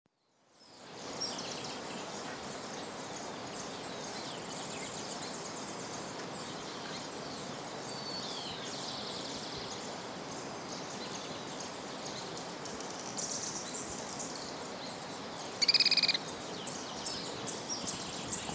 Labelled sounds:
Mouse-colored Tyrannulet (Phaeomyias murina)
- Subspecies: incomta
- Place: Puellaro (near Perucho), Distrito Metropolitano de Quito, Pichincha, Ecuador
- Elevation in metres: 1600
- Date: 2020-05-24 07:33